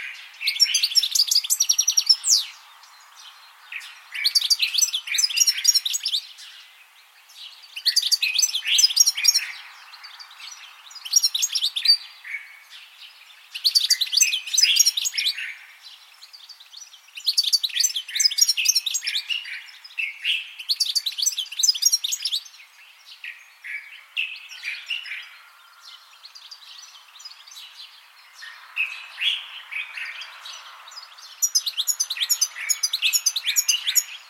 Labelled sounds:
European Goldfinch (Carduelis carduelis)
- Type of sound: song